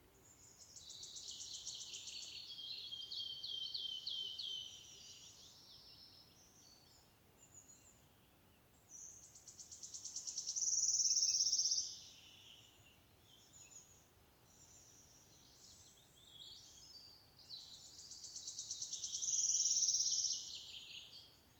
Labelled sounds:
Wood Warbler (Phylloscopus sibilatrix)
- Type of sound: song
- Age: adult
- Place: Herttoniemen koirapuisto (near Helsinki), Helsinki, Uusimaa, Finland
- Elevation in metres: 20
- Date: 2020-06-21 08:00